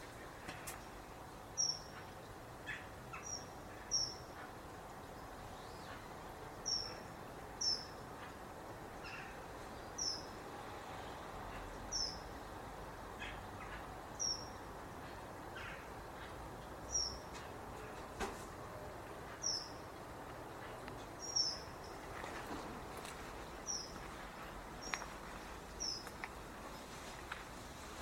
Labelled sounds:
Dunnock (Prunella modularis)
- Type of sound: begging call